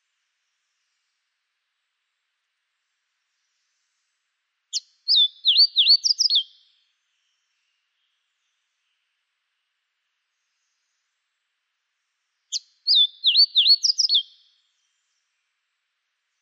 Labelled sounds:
Sooty Fox Sparrow (Passerella unalaschcensis)